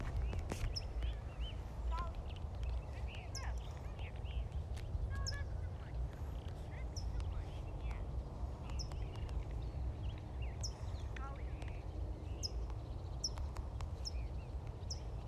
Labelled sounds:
California Towhee (Melozone crissalis)
- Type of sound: call
- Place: Orcutt Community Park (near Orcutt), Santa Barbara County, California, United States
- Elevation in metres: 170
- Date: 2022-07-16 19:49